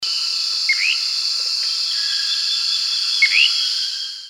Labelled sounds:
Snow-capped Manakin (Lepidothrix nattereri)
- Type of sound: song
- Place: TI Coatá-Laranjal, south of Borba, AM, Brazil
- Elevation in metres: 30
- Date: 2004-08-13 07:15